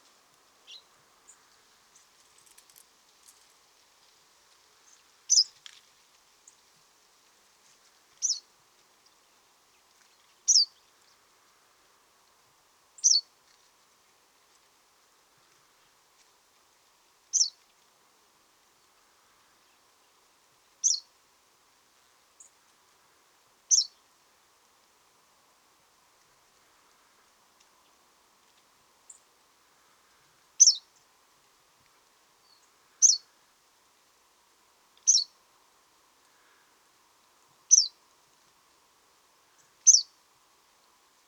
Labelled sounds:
Pallas's Reed Bunting (Emberiza pallasi)
- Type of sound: call
- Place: Argalant, Töv, Mongolia
- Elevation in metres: 1200
- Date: 2022-09-10 08:00